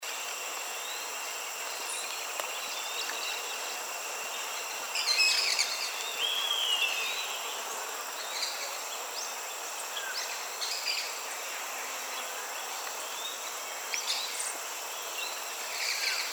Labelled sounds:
Black-capped Parakeet (Pyrrhura rupicola)
- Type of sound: flight call
- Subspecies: lowlands
- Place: Portillo, S of Iberia, Madre de Dios, Peru
- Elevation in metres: 300
- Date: 2011-11-18 10:30
- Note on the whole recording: Natural vocalizations from a group of about 20+. First perched in tree in cornfield (red on primary coverts seen well), then eventually flew across field